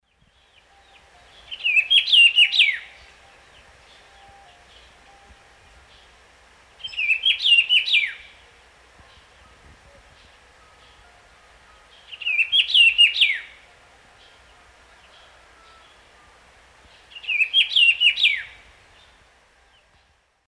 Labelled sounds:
Rufous-browed Peppershrike (Cyclarhis gujanensis)
- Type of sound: song
- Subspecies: virenticeps
- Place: Loja: Vilcabamba, Ecuador
- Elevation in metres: 1600